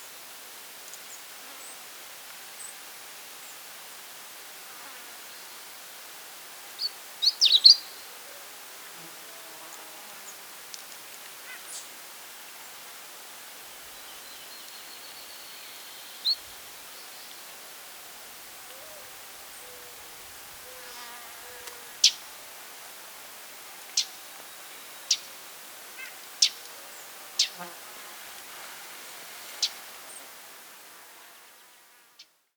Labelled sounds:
Common Yellowthroat (Geothlypis trichas)